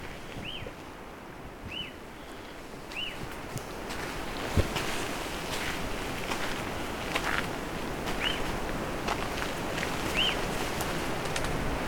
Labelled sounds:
Chilean Elaenia (Elaenia chilensis)
- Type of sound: call
- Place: Punta Arenas, Magallanes, XII Región de Magallanes y la Antártica Chilena, Chile
- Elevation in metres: 340
- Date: 0215-02-02 13:30
- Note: Individual heard from distance and flushed out of mid-canopy of Nothofagus. Possibly nesting. (continuation of previous)